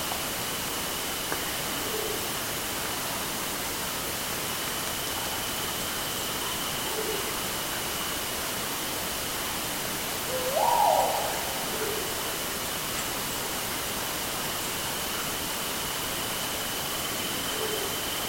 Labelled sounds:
African Wood Owl (Strix woodfordii)
- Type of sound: call